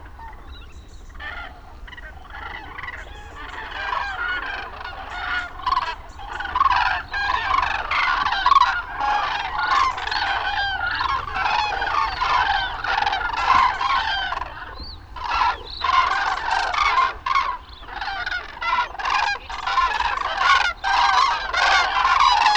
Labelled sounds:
Common Crane (Grus grus)
- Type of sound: flight call
- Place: Arrondissement du Blanc (near Saint-Michel-en-Brenne), Indre, Centre-Val de Loire, France
- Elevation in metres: 90
- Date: 2023-11-25 17:41
- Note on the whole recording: In flight, before joining the roost